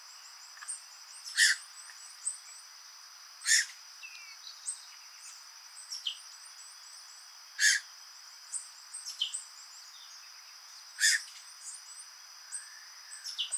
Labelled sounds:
Band-backed Wren (Campylorhynchus zonatus)
- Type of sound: call
- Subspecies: brevirostris
- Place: Mindo (near San Carlos), Cantón San Miguel de Los Bancos, Pichincha, Ecuador
- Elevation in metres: 1500
- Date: 2023-08-07 10:00